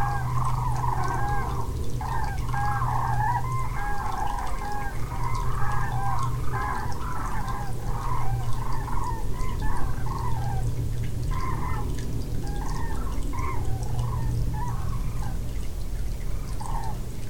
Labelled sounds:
Common Crane (Grus grus)